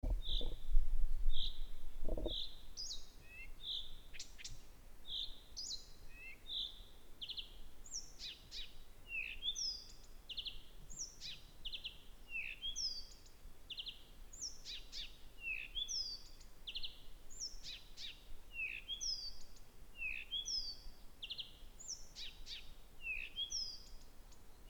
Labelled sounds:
Blyth's Reed Warbler (Acrocephalus dumetorum)
- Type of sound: song
- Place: Dömle, Forshaga Municipality, Värmlands län, Sweden
- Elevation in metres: 80
- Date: 2020-06-16 01:00